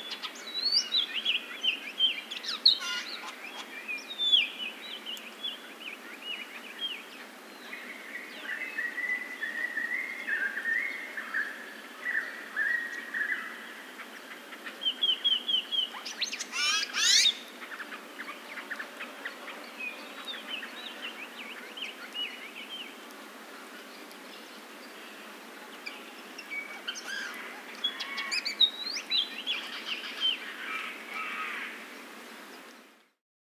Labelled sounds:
Dusky Woodswallow (Artamus cyanopterus)
- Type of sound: song